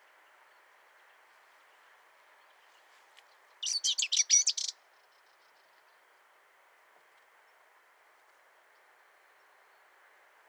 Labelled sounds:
Moltoni's Warbler (Curruca subalpina)
- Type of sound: song